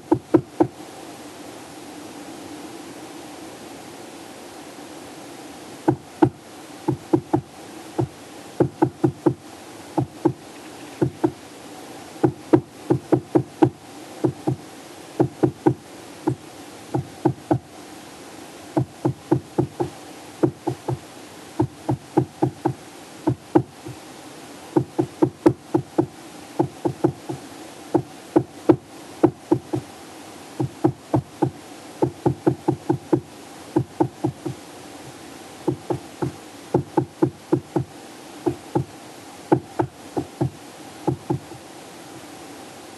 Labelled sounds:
Black Woodpecker (Dryocopus martius)
- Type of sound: drumming